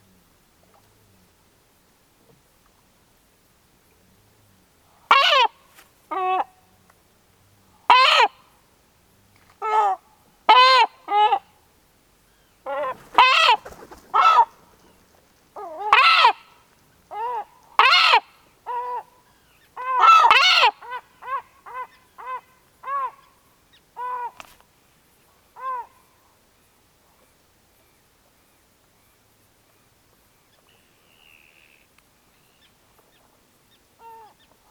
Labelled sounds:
Caspian Gull (Larus cachinnans)